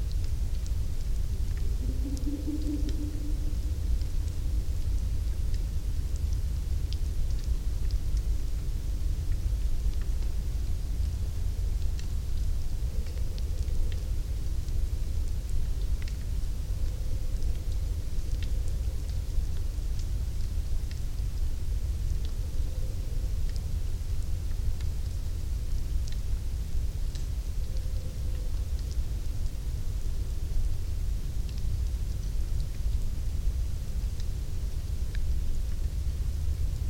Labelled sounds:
Ural Owl (Strix uralensis)
- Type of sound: song